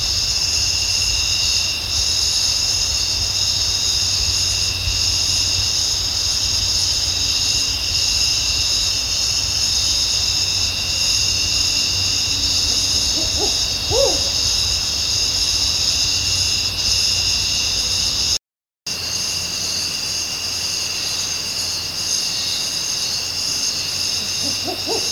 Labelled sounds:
Black-and-white Owl (Strix nigrolineata)